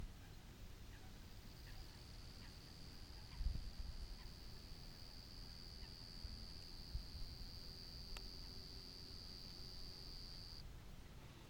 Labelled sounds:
Striped Marsh-cricket (Pteronemobius lineolatus)
- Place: Arrondissement de Lyon (near Décines-Charpieu), Rhône, Auvergne-Rhône-Alpes, France
- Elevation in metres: 170
- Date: 2023-10-03 20:00